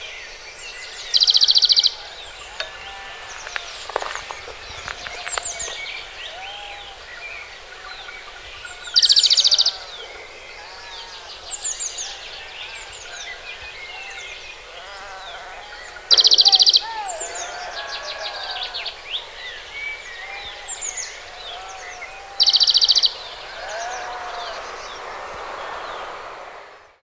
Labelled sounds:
Eastern Bonelli's Warbler (Phylloscopus orientalis)
- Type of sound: song